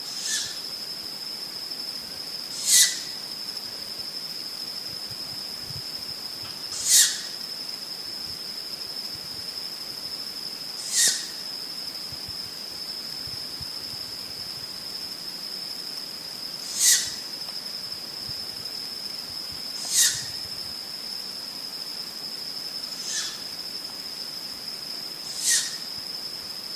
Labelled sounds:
Omani Owl (Strix butleri)
- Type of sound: call